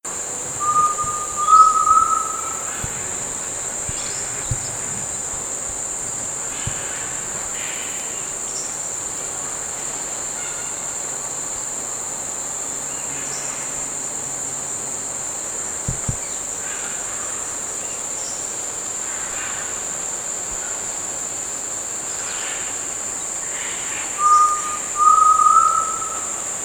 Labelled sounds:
Undulated Tinamou (Crypturellus undulatus)
- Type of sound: song
- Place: Manu Wildlife Centre, Madre de Dios, Peru
- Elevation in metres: 300
- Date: 2009-08-19 15:59